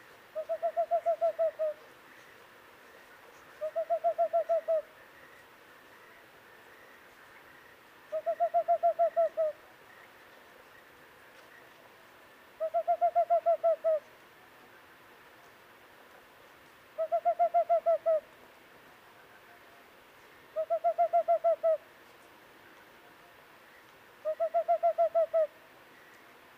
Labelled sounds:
Whiskered Screech Owl (Megascops trichopsis)
- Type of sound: song